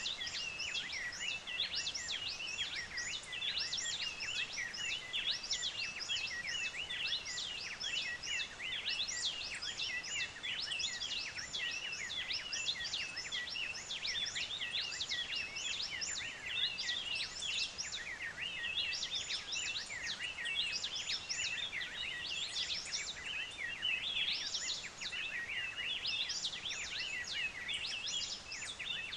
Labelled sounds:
Plain-tailed Wren (Pheugopedius euophrys)
- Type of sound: song